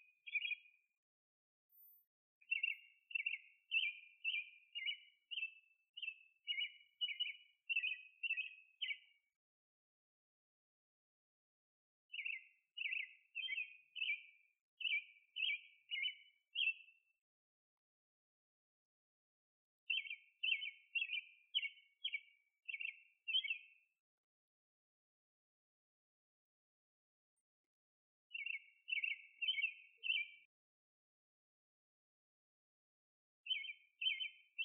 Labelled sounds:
Black-billed Thrush (Turdus ignobilis)
- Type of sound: song